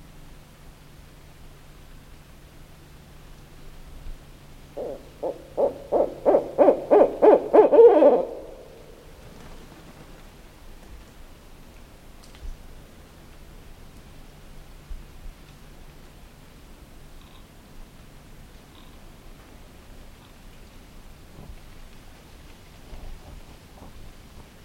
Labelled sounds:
Barred Owl (Strix varia)
- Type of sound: song